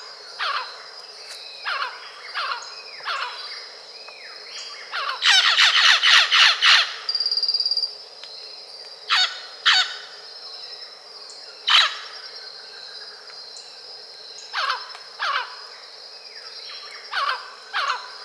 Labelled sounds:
Southern Mealy Amazon (Amazona farinosa)
- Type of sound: song